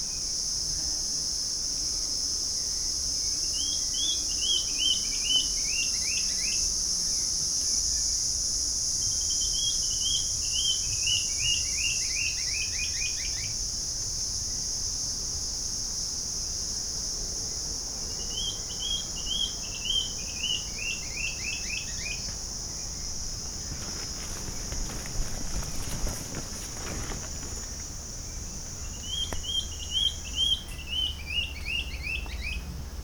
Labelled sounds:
Brown-billed Scythebill (Campylorhamphus pusillus)
- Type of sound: song